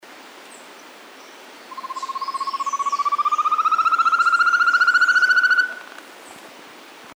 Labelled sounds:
Rufous-tailed Antthrush (Chamaeza ruficauda)
- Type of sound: song
- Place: Itatiaia National Park. Rio Maromba trail, Brazil
- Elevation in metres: 2400
- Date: 1996-11-02 08:40